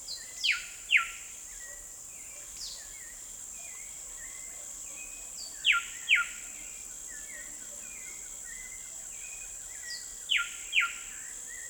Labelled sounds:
Hauxwell's Thrush (Turdus hauxwelli)
- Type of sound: song